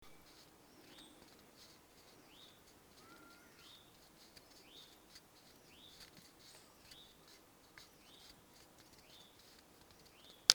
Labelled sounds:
Hutton's Vireo (Vireo huttoni)
- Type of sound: song
- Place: Chelemha Private Reserve, Alta Verapaz, Guatemala
- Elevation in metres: 2400
- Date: 2015-03-19 10:15